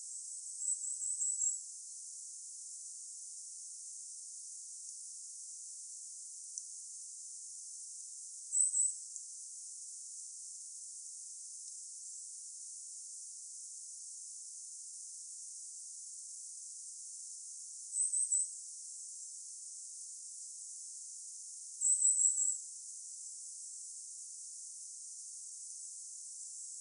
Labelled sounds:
Goldcrest (Regulus regulus)
- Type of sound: call